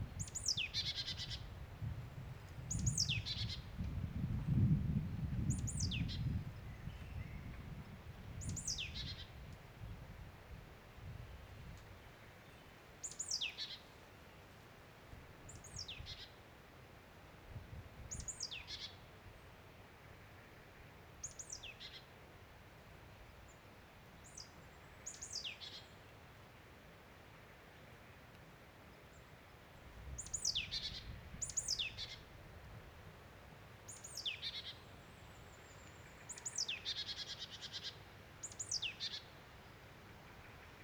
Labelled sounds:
Great Tit (Parus major)
- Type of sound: alarm call, call
- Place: Stupava, Malacky District, Bratislava Region, Slovakia
- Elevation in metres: 240
- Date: 2023-04-26 11:30